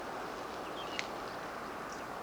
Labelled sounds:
Common Linnet (Linaria cannabina)
- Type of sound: aberrant, odd call like Dupont's Lark
- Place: Arrondissement de Quimper (near Cléden-Cap-Sizun), Finistere, Brittany, France
- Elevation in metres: 40
- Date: 2023-12-06 08:00